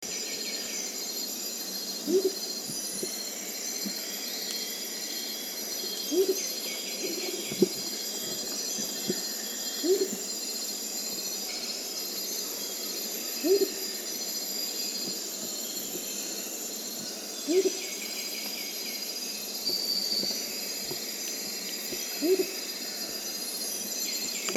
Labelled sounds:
Amazonian Motmot (Momotus momota)
- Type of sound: call
- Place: Purus River, Boca do Acre, State of Amazonas, Brazil
- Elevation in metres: 150
- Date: 2017-06-25 05:30
- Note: FCF02167 - Fonoteca Casa da Floresta